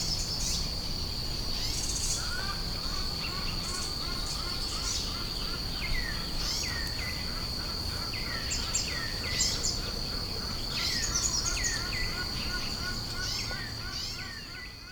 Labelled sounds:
Olive-bellied Sunbird (Cinnyris chloropygius)